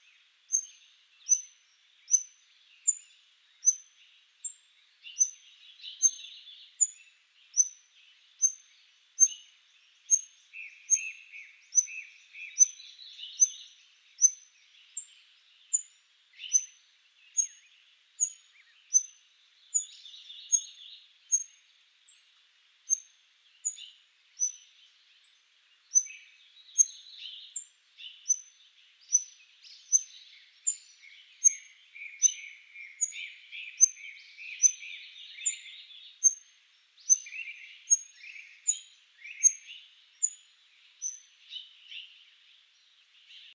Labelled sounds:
Blue-throated Mountaingem (Lampornis clemenciae)
- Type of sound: song